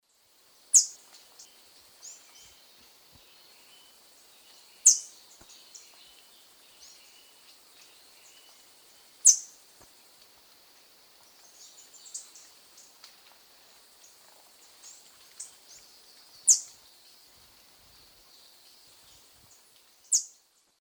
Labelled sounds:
Rusty-winged Barbtail (Premnornis guttuliger)
- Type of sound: call
- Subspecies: guttuliger
- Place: Napo: 'Cabañas San Isidro', 1-2 km SW Cosanga, Ecuador
- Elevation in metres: 2050